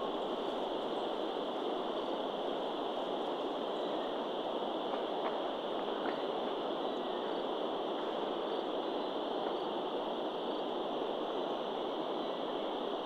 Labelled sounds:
Usambara Eagle-Owl (Bubo vosseleri)
- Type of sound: song